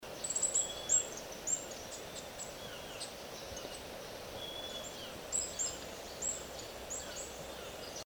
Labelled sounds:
Scaled Piculet (Picumnus squamulatus)
- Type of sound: call
- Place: Pava Negra Nature Reserve - Florencia, Caquetá., Colombia
- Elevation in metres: 1400
- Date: 2021-12-30 16:00